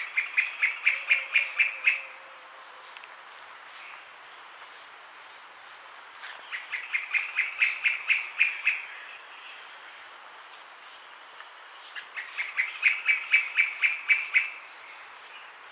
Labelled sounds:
White-collared Foliage-gleaner (Anabazenops fuscus)
- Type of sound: song